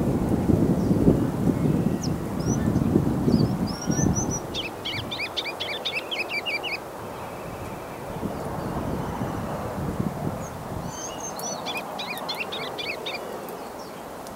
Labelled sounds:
Ruby-crowned Kinglet (Corthylio calendula)
- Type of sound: song